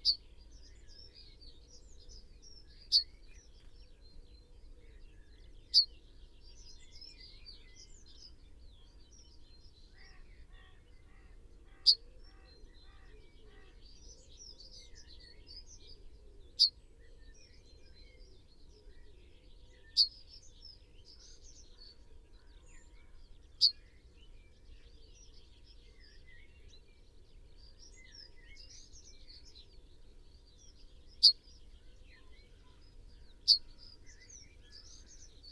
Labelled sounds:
Yellowhammer (Emberiza citrinella)
- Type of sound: call